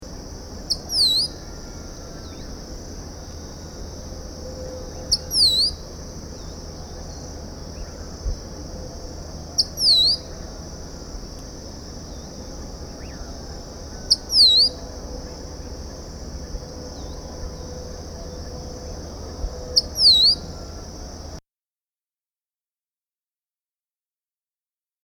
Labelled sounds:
Spot-tailed Nightjar (Hydropsalis maculicaudus)
- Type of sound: song
- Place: Minatitlan, refineria de SAnta Alejandrina, Veracruz, Mexico
- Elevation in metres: 30
- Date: 2009-04-01 4:30
- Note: singing on a just burn grassland, still smoking